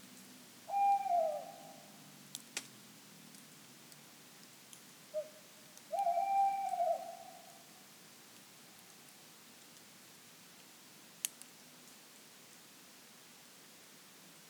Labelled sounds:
Tawny Owl (Strix aluco)
- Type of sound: song